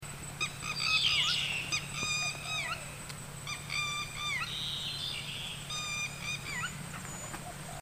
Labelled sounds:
Red-wattled Lapwing (Vanellus indicus)
- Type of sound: call
- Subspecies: atronuchalis
- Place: Sorng Rokavorn Community Forest, Oddar Meanchey Province, Cambodia
- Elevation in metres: 60
- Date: 2010-11-22 07:10